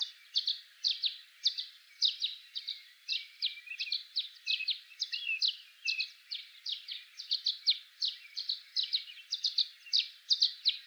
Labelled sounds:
Violet-green Swallow (Tachycineta thalassina)
- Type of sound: song
- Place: Fredonia, Coconino County, Arizona, United States
- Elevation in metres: 2800
- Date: 2019-06-27 05:30